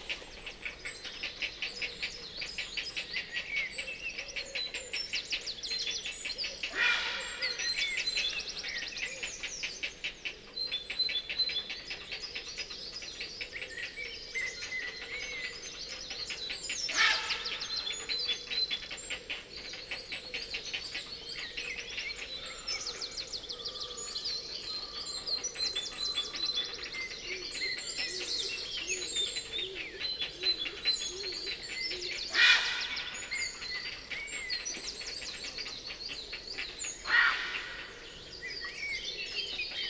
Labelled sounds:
Grey Heron (Ardea cinerea)